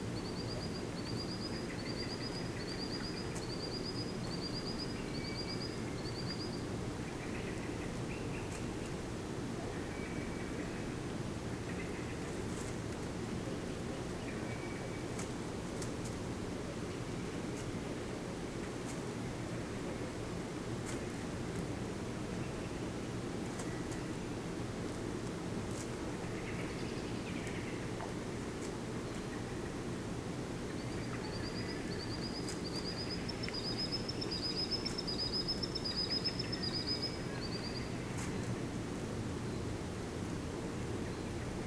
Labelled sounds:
Common Sandpiper (Actitis hypoleucos)
- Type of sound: call